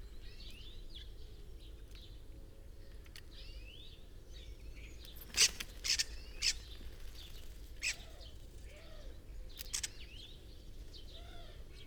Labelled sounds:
Common Starling (Sturnus vulgaris)